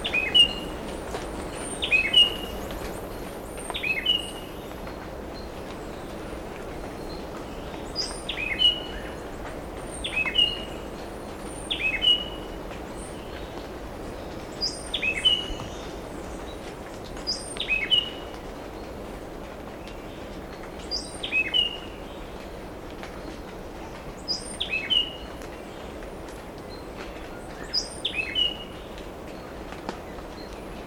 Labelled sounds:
Grey-breasted Wood Wren (Henicorhina leucophrys)